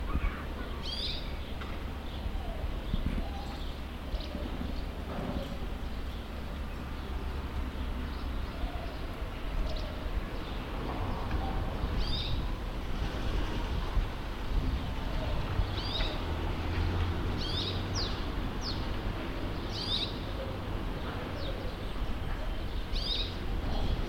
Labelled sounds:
Rock Sparrow (Petronia petronia)
- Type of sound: call
- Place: Ceillac, Hautes-Alpes, Provence-Alpes-Côte d'Azur, France
- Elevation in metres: 1600
- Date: 2019-07-12 08:40